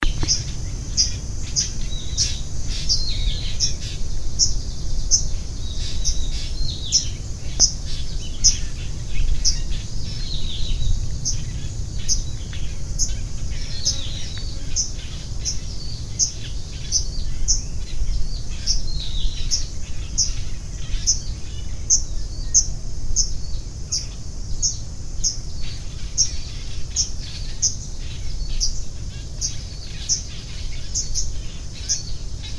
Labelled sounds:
Arctic Warbler (Phylloscopus borealis)
- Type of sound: call
- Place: Hanoi, Vietnam
- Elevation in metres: 20
- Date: 2015-05-02 11:00
- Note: passage migrants, singing and calling